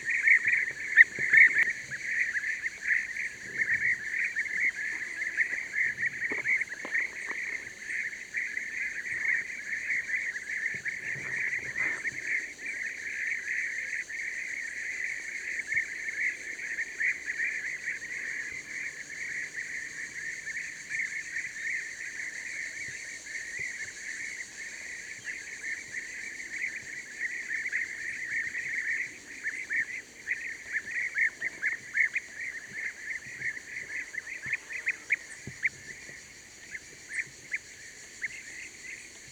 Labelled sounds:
European Bee-eater (Merops apiaster)
- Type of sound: flight call